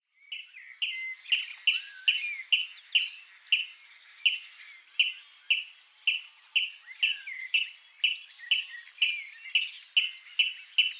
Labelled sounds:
Water Rail (Rallus aquaticus)
- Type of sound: call
- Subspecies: aquaticus
- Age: adult
- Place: Oosterkolk, De Waal, Texel, Noord-Holland, Netherlands
- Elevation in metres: 0
- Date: 2020-05-09 05:00
- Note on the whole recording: at breeding location